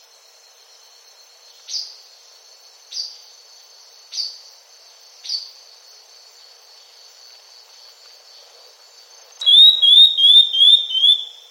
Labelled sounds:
Tawny-throated Leaftosser (Sclerurus mexicanus)
- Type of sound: call, song
- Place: Serranía Pilón, Pilón Lajas Biosphere Reserve, Beni, Bolivia
- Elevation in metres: 350
- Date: 1997-04-09 18:25
- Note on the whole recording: Certainty: 99%. After playback. Not seen. At 820 m. At dusk. Too dark to see